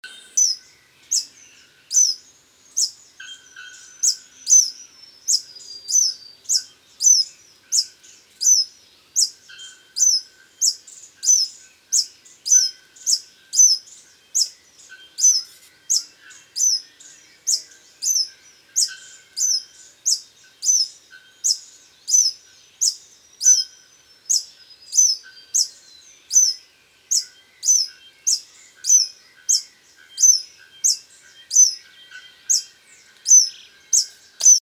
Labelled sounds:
Scale-throated Hermit (Phaethornis eurynome)
- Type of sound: song
- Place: Estrada da Graciosa, Paraná state, Brazil
- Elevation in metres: 850
- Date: 2002-11-18 09:33